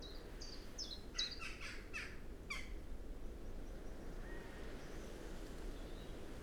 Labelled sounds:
Western Jackdaw (Coloeus monedula)
- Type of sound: call, flight call
- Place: Sedgemoor, Somerset, England, United Kingdom
- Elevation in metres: 0
- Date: 2017-05-12 13:05